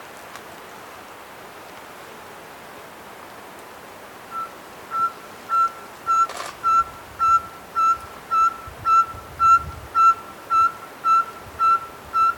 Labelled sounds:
Yungas Pygmy Owl (Glaucidium bolivianum)
- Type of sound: song
- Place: Amazonas: between Leimebamba and Abra Barro Negro, 3300 m, Peru
- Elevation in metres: 3300
- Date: 2013-08-12 10:30